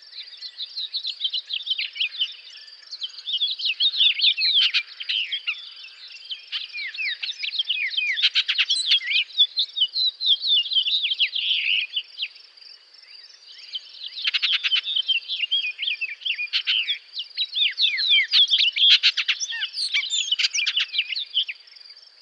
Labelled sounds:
Bullock's Oriole (Icterus bullockii)